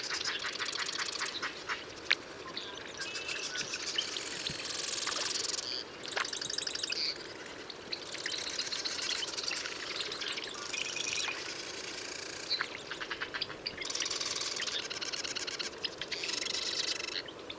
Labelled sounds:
Marsh Wren (Cistothorus palustris)
- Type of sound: song
- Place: Big Bar Lake, British Columbia, Canada
- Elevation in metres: 1100
- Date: 2019-04-28 15:30